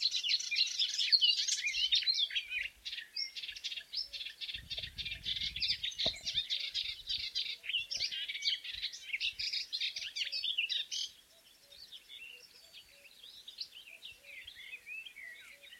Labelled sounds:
Melodious Warbler (Hippolais polyglotta)
- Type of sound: song